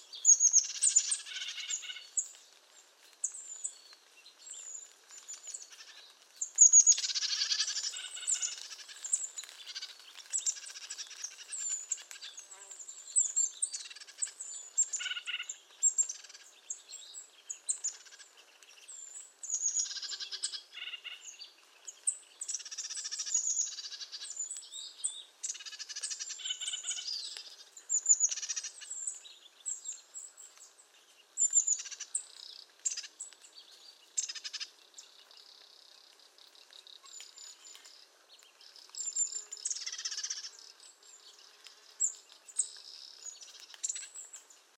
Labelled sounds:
Bridled Titmouse (Baeolophus wollweberi)
- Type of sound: call